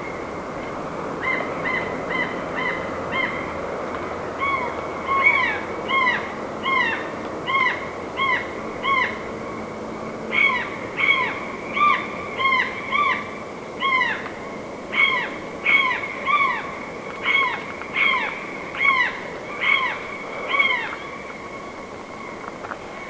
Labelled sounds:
Brown Jay (Psilorhinus morio)
- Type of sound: Dawn song?